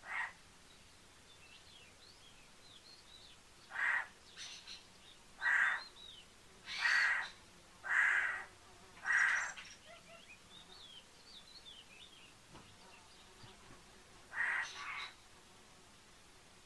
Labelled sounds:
Eurasian Hoopoe (Upupa epops)
- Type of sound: call